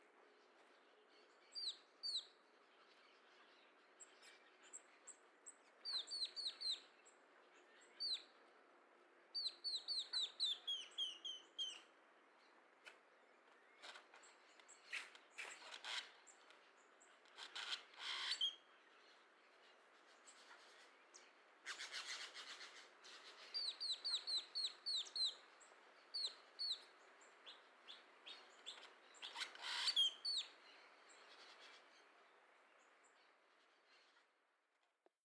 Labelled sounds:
Great-tailed Grackle (Quiscalus mexicanus)
- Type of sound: song